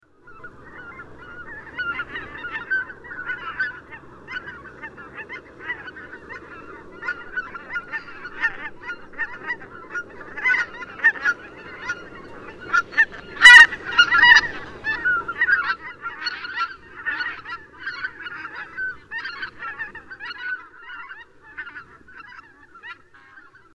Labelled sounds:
Greater White-fronted Goose (Anser albifrons)
- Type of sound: flight call
- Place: Objezierze, Wielkopolskie Voivodeship, Poland
- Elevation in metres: 60
- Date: 2014-03-09 11:30
- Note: About 10 birds passing by